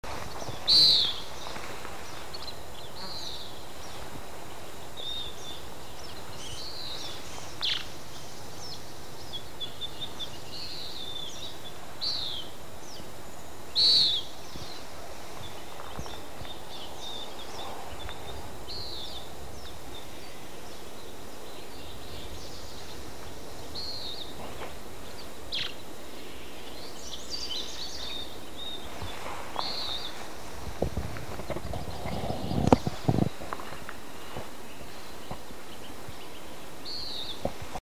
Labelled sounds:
Western Wood Pewee (Contopus sordidulus)
- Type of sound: call
- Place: Socorro Rivera, Sierra Madre Occidental, near Madera, Chihuahua, Mexico
- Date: 2006-07-19